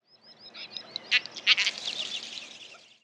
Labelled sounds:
Ruff (Calidris pugnax)
- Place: Brånsjön, Vännäs, Västerbotten County, Sweden
- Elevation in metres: 70
- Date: 2023-05-13 01:00
- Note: SNR 29dB (ISO/ITU)